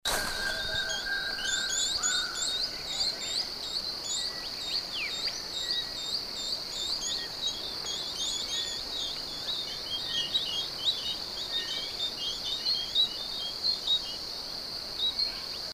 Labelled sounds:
Hooded Mannikin (Lonchura spectabilis)
- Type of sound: call
- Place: Kama Village (Anji Valley) nr Mt Hagen Enga province, Papua New Guinea
- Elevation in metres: 1500
- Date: 2009-08-07 08:00